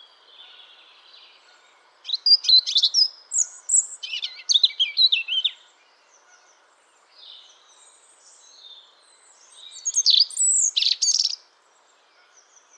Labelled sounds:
European Robin (Erithacus rubecula)
- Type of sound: song